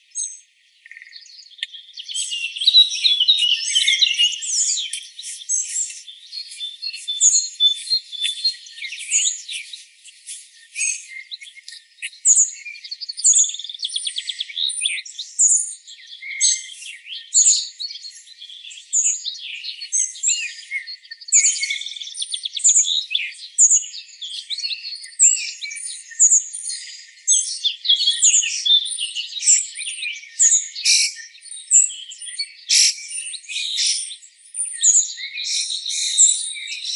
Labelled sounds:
European Robin (Erithacus rubecula)
- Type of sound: call